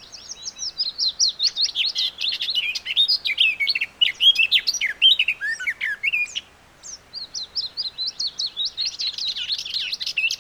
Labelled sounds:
Garden Warbler (Sylvia borin)